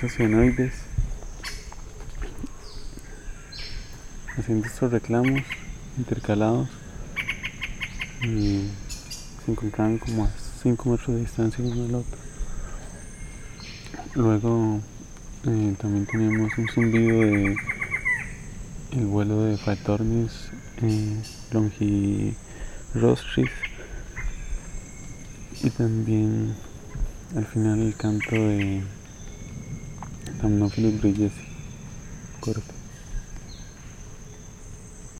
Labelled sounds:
Indigotykknebb (Cyanocompsa cyanoides)
- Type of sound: call